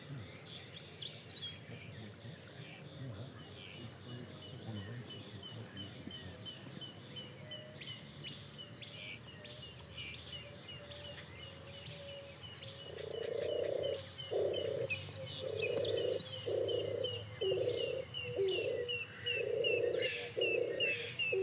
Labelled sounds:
African Grey Hornbill (Lophoceros nasutus)
- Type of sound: song
- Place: Jos Jarawa, Jos North, Plateau, Nigeria
- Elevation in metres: 1300
- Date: 2019-09-18 07:51